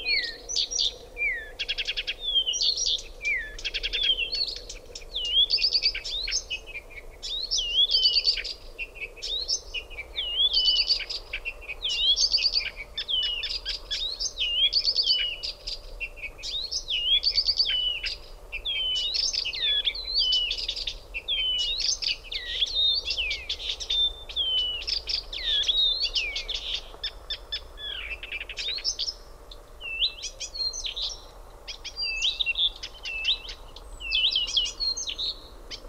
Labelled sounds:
Blyth's Reed Warbler (Acrocephalus dumetorum)